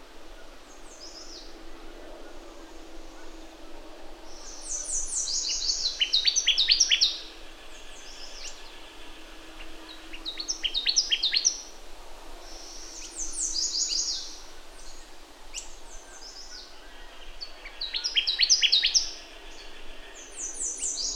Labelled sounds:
Connecticut Warbler (Oporornis agilis)
- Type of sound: song